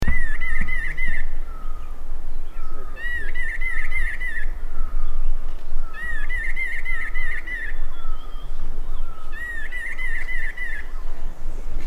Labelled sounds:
Hoary-throated Barwing (Actinodura nipalensis)
- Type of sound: call
- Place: Eaglenest Wildlife Sanctuary, Arunachal Pradesh, India
- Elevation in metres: 2150
- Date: 2011-04-16 16:05